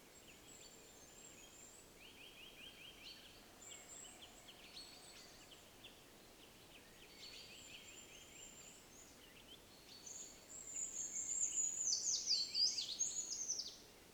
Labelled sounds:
Eurasian Treecreeper (Certhia familiaris)
- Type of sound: song